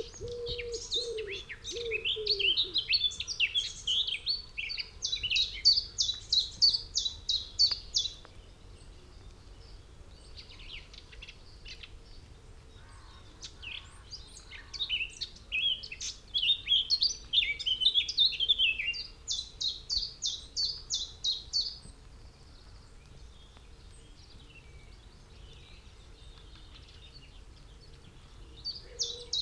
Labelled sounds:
Common Chiffchaff (Phylloscopus collybita)
- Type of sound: song